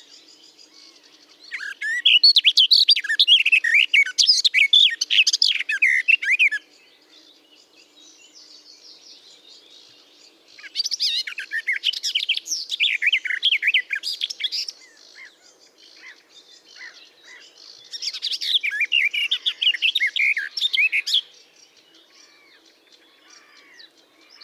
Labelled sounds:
Garden Warbler (Sylvia borin)
- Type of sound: song